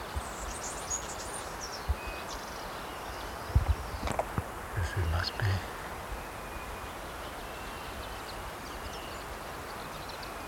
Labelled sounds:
Slaty Finch (Haplospiza rustica)
- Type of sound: song